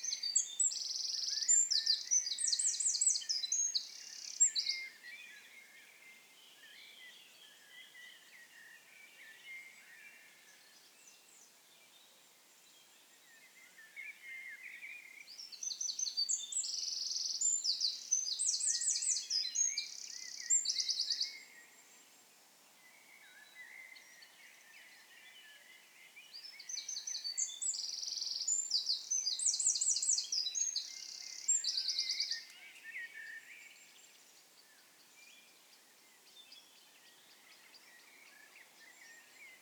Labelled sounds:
Eurasian Wren (Troglodytes troglodytes)
- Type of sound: song